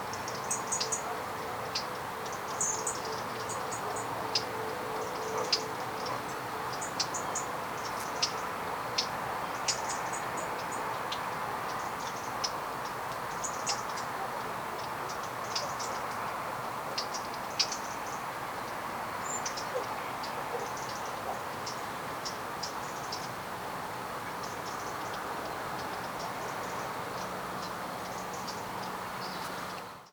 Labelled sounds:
Eurasian Blackcap (Sylvia atricapilla)
- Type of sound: call